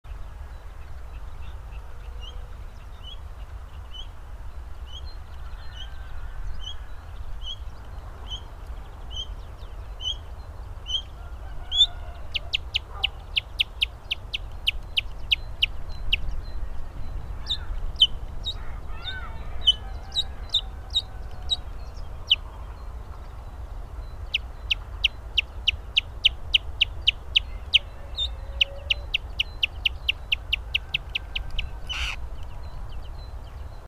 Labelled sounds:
Black-winged Kite (Elanus caeruleus)
- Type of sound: call, flight call
- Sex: female, male
- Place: espartinas, sevilla, andalucía, Spain
- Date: 2017-03-14